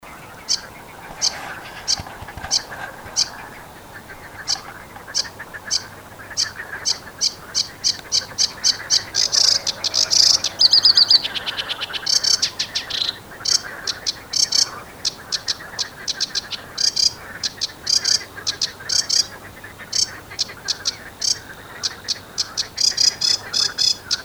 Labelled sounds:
Sedge Warbler (Acrocephalus schoenobaenus)
- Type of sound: song
- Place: Mansfeld-Südharz (near Seegebiet Mansfelder Land), Sachsen-Anhalt, Germany
- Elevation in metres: 80
- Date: 2020-05-02 07:30